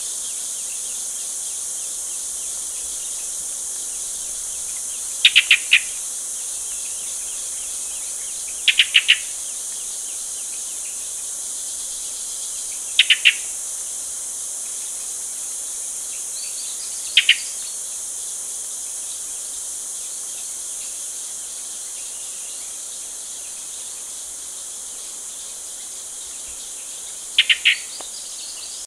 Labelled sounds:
Long-billed Bernieria (Bernieria madagascariensis)
- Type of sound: song